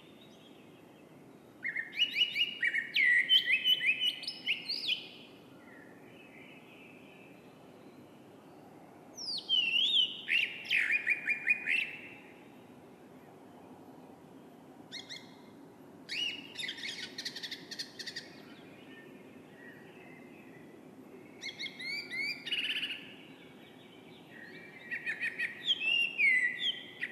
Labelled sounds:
Chinese Blackbird (Turdus mandarinus)